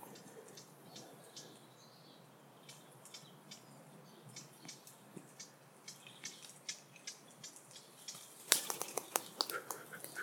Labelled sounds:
Eurasian Blackcap (Sylvia atricapilla)
- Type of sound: call